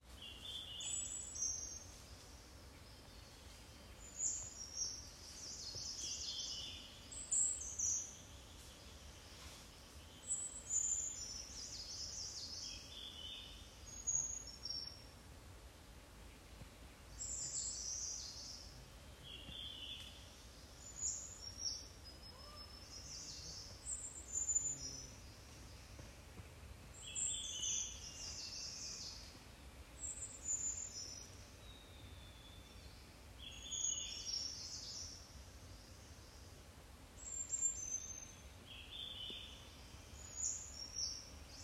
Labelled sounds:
Snowy-browed Flycatcher (Ficedula hyperythra)
- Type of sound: song
- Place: Laifengshan National Forest Park, Tengchong, Yunnan, China
- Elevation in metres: 1800
- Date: 2022-05-22 15:53